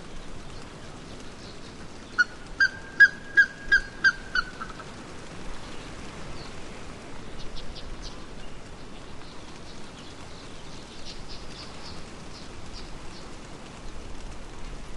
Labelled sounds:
Plumbeous Ibis (Theristicus caerulescens)
- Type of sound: song